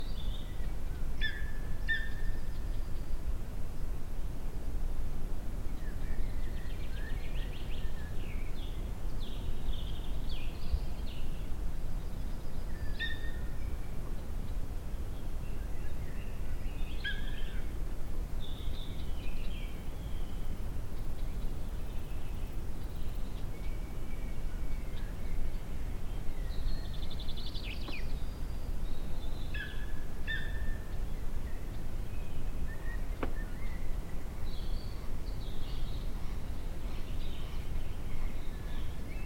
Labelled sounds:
Lesser Spotted Eagle (Clanga pomarina)
- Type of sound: call
- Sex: female, male
- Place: Gmina Komańcza, sanocki, Województwo podkarpackie, Poland
- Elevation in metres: 500
- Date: 2018-07-02 20:00
- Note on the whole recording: near the nest, hunting and transporting food, mainly sitting; same as XC425916